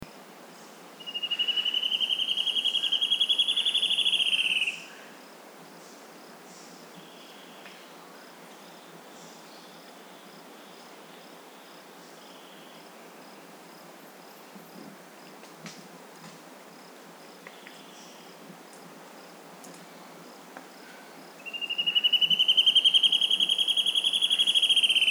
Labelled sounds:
Spot-backed Antshrike (Hypoedaleus guttatus)
- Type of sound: song
- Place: Reserva Biológica do Tinguá, Nova Iguaçu, RJ, Brazil
- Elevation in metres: 150
- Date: 2020-08-01 12:00